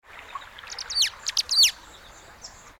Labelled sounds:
Red-throated Cliff Swallow (Petrochelidon rufigula)
- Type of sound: flight call
- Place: Masaiti Bridge, Mpongwe, Copperbelt Province, Zambia
- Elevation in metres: 1200
- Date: 2020-11-11 00:00